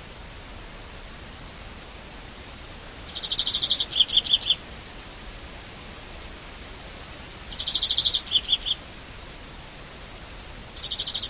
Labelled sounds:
European Greenfinch (Chloris chloris)
- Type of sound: song